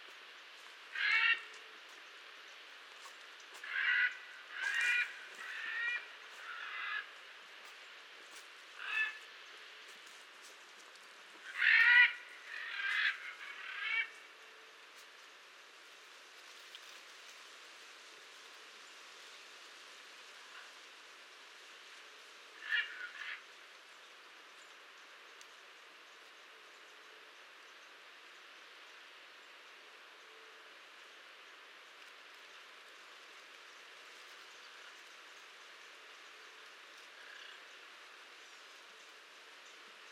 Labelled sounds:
Military Macaw (Ara militaris)
- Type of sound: call